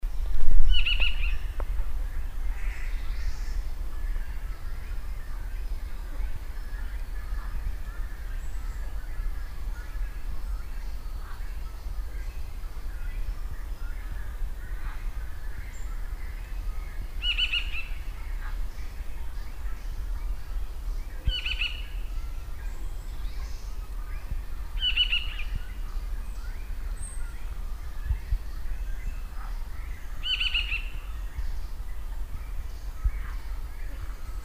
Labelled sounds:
Eurasian Golden Oriole (Oriolus oriolus)
- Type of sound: call
- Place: Hensies, Hainaut, Walloon Region, Belgium
- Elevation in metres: 30
- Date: 2013-08-04 14:00
- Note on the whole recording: Call of a juvenile or a female. I compared with XC 144000 (indicated as female), XC 90969, 145320, 144058, 142708 (all indicated as calls of juveniles)